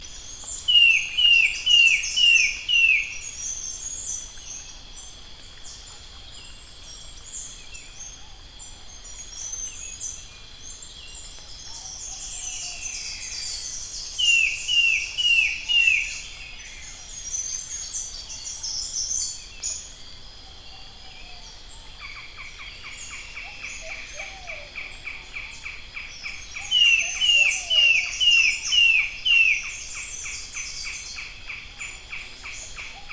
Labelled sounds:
Blue-lored Antbird (Percnostola immaculata)
- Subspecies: immaculata